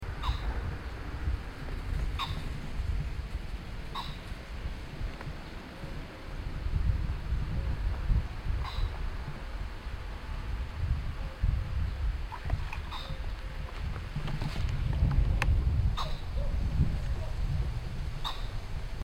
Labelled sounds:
Common Pheasant (Phasianus colchicus)
- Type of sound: call
- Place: Massarosa (near Al Sasso), Provincia di Lucca, Toscana, Italy
- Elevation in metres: 0
- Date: 2019-08-07 10:00
- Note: A male calling from grass beside a waterway